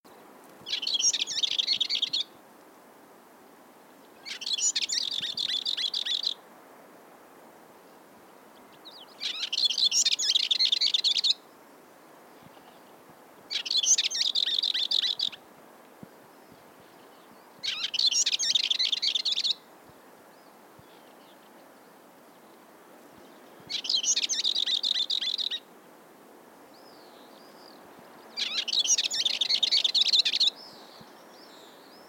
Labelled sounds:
Balearic Warbler (Curruca balearica)
- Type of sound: song
- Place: Migjorn (near Felanitx), Islas Baleares, Islas Baleares, Spain
- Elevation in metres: 10
- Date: 2018-04-09 07:45